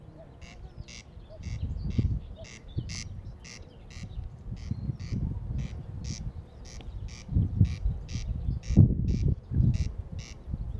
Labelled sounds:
Corn Crake (Crex crex)
- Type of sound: song
- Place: Mykolaivs'kyi district, Lviv Oblast, Ukraine
- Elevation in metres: 240
- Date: 2020-06-20 19:30